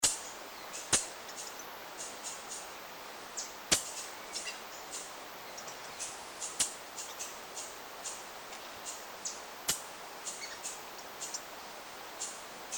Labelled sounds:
Orange-billed Sparrow (Arremon aurantiirostris)
- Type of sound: call
- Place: Cockscomb Basin Jaguar Preserve, Dangriga Prov., Belize
- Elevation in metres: 70
- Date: 1994-03-15
- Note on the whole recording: Calls (slightly burned out; gain too high?)